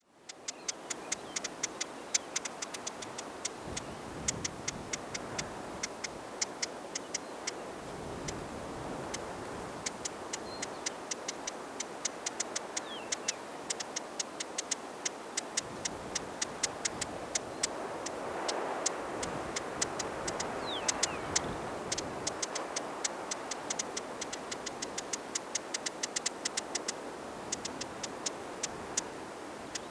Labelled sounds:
Tristram's Warbler (Curruca deserticola)
- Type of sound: call
- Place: Douz, Kebili, Tunisia
- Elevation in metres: 20
- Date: 2016-02-13 13:30
- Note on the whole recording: Responding to short playback of call. High-pass filtered (500Hz, 6dB)